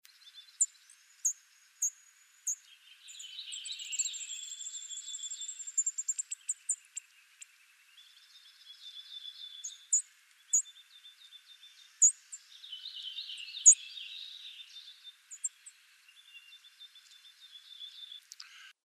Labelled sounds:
Chipping Sparrow (Spizella passerina)
- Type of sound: call, twitter
- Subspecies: arizonae
- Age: adult
- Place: Wheeler Peak CG, Great Basin NP, Nevada, United States
- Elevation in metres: 3000
- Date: 2018-06-08 06:46
- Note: regular single-note calls and a twitter